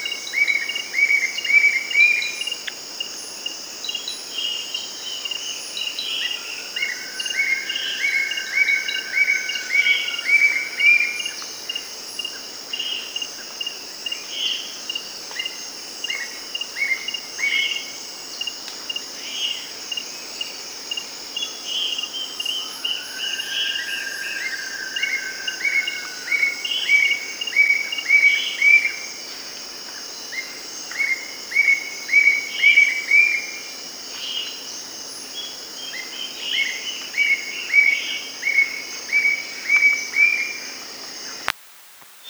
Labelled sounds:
Bright-rumped Attila (Attila spadiceus)
- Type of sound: song